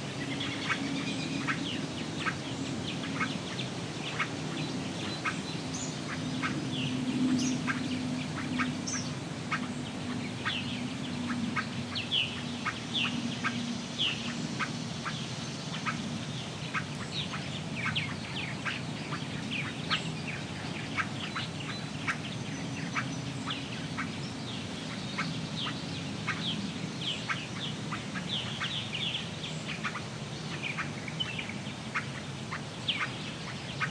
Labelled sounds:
Grey Catbird (Dumetella carolinensis)
- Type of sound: call